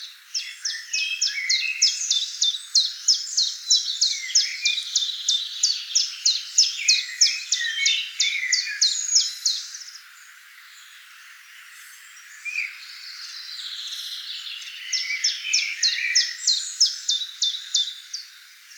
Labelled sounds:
Common Chiffchaff (Phylloscopus collybita)
- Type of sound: song
- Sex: male
- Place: Berlin, Berlin, Germany
- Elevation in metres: 50
- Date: 2014-05-19 18:30
- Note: Habitat: St. Georgen cementary, lots of older leave trees, some parts of the cementary resembles pure wilderness. Recorded with HTC One smartphone with WildSpectra Mobile Pro app and Edutige ESM-010 smartphone mini-microphone. Works excellent for spontaneous recordings in the field